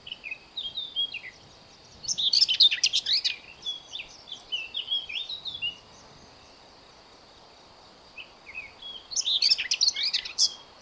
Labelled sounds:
Common Whitethroat (Curruca communis)